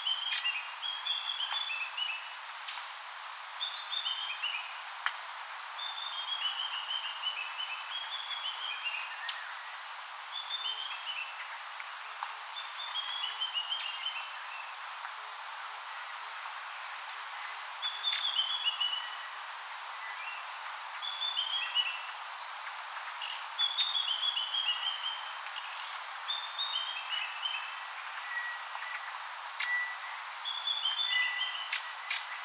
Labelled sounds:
Sharpe's Akalat (Sheppardia sharpei)
- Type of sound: song